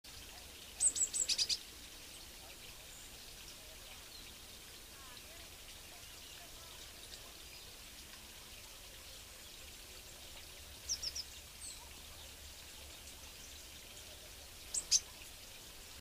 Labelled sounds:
Eurasian Blue Tit (Cyanistes caeruleus)
- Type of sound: call
- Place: arroyo algarbe, hinojos, huelva, andalucía, Spain
- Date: 2015-12-10